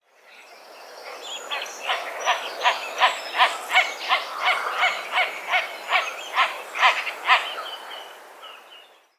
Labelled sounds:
Great Crested Grebe (Podiceps cristatus)
- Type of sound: call
- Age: adult
- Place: Arrondissement de Bernay (near Pont-Audemer), Eure, Normandy, point B, France
- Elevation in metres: 10
- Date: 2024-02-03 07:55
- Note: Filter HighPass 500 Hz, noise reduction and normalized at -3dB